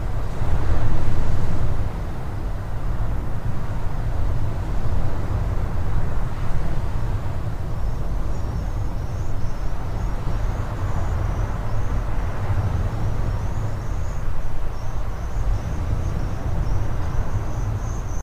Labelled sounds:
White-rumped Swift (Apus caffer)